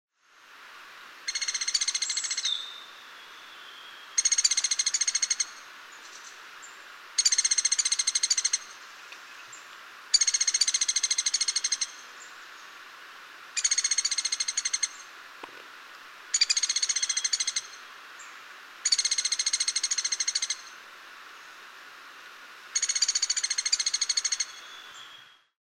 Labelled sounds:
Rufous-bellied Woodpecker (Dendrocopos hyperythrus)
- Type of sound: call
- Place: Eagle Nest, Lama camp area, Arrunachal Pradesh, India
- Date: 2018-03-29 18:00